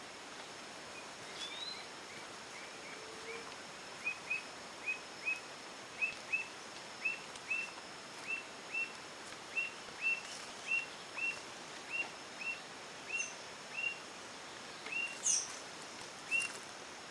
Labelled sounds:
Rufous-tailed Jacamar (Galbula ruficauda)
- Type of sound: call
- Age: adult
- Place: Sinop, Cascalheiras - Mato Grosso, Brazil
- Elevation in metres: 340
- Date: 2022-09-19 8:51
- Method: in the hand